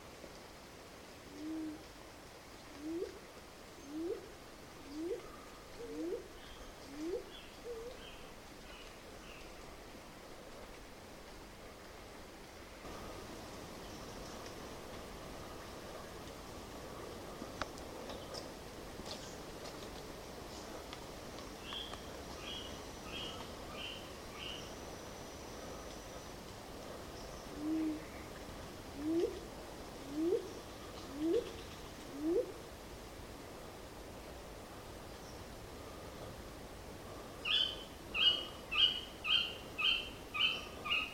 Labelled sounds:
Superb Fruit Dove (Ptilinopus superbus)
- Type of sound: call, song
- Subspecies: superbus
- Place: Cassowary House, Kuranda, Queensland, Australia
- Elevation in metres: 360
- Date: 2016-10-14 08:30
- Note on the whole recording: Four song type calls, and two quiet "woo" responses